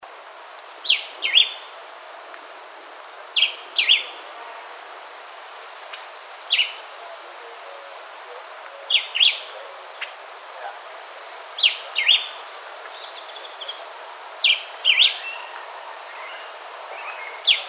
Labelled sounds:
Black-whiskered Vireo (Vireo altiloquus)
- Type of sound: song
- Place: Laguna Cartagena, Puerto Rico
- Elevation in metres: 10
- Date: 2009-03-31 09:35
- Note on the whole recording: Natural song from an unseen bird in deciduous woodland near marsh